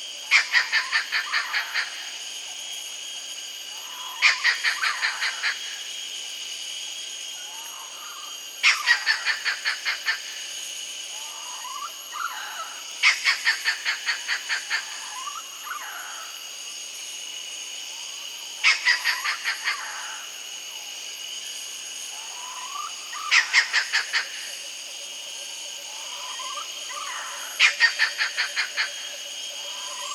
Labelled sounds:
Stork-billed Kingfisher (Pelargopsis capensis)
- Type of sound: call